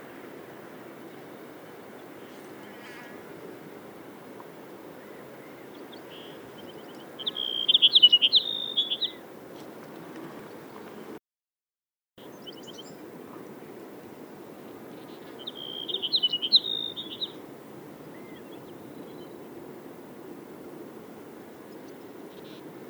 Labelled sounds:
Sagebrush Sparrow (Artemisiospiza nevadensis)
- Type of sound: song